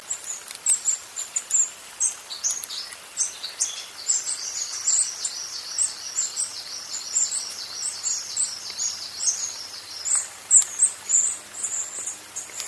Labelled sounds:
Red-browed Finch (Neochmia temporalis)
- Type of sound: call
- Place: Mt Glorious, Australia
- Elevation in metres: 200
- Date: 2010-06-01 10:30